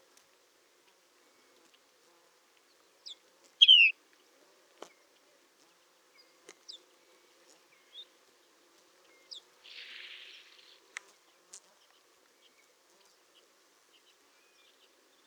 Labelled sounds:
Lapland Longspur (Calcarius lapponicus)